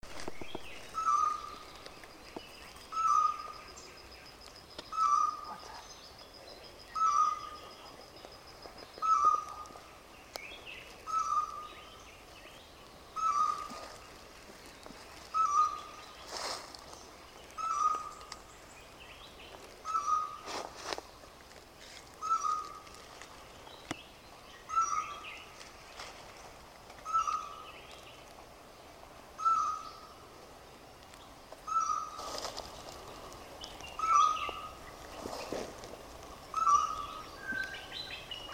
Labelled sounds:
Red-vented Barbet (Psilopogon lagrandieri)
- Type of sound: call
- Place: Dei-Ey, Pech Chreada, Mondulkiri Province, Cambodia
- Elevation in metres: 280
- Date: 2017-02-17 09:00